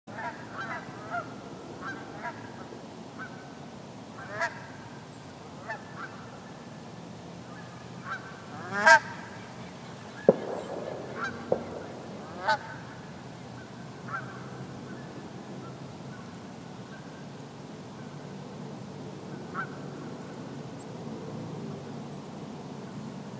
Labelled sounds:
Canada Goose (Branta canadensis)
- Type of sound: flight call
- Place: Oyster Bay (near Lattingtown), Nassau, New York, United States
- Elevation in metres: 10
- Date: 2014-12-27 16:00